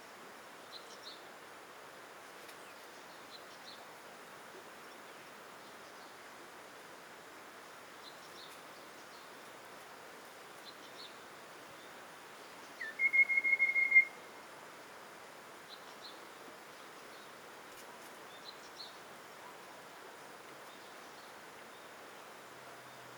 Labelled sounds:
Rufous-capped Babbler (Cyanoderma ruficeps)
- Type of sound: song